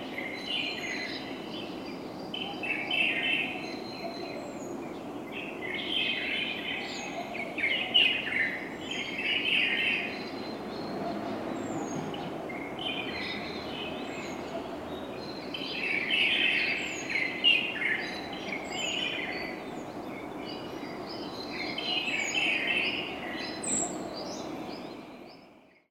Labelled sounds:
Pale Thrush (Turdus pallidus)
- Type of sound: call